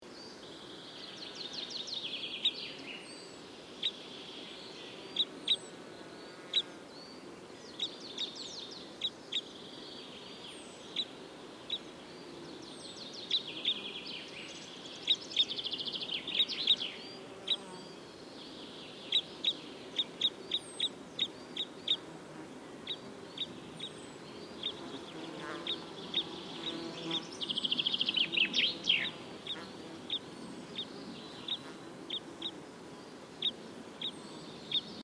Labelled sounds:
Red Crossbill (Loxia curvirostra)
- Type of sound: call
- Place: Paprsek, Rychleby Mts., Northern Moravia, Czech Republic
- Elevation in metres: 1000
- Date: 2009-07-06 8:17
- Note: The bird is sitting on the top of a spruce and fly away later